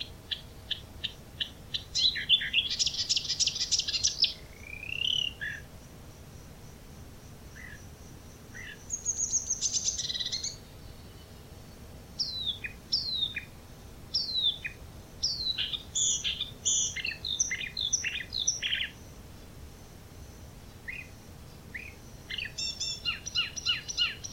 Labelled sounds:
Marsh Warbler (Acrocephalus palustris)
- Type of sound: song